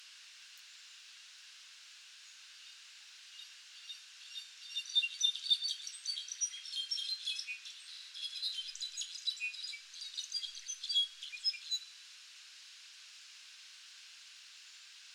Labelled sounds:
Brown-backed Solitaire (Myadestes occidentalis)
- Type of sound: song
- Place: Magdalena Contreras (near Ciudad de México), Ciudad de México, Mexico
- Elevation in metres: 2600
- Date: 2023-02-07 9:02